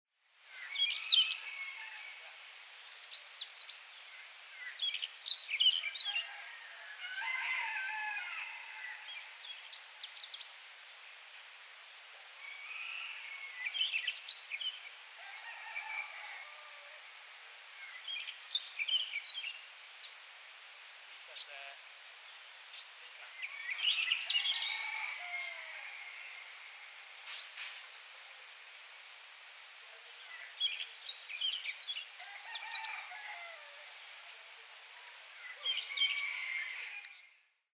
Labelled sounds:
Hume's Wheatear (Oenanthe albonigra)
- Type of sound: Song
- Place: Wadi Tiwi, Oman
- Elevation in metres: 50
- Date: 2012-12-17 06:15